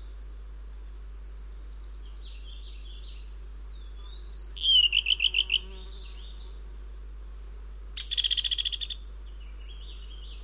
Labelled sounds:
Firethroat (Calliope pectardens)
- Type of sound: song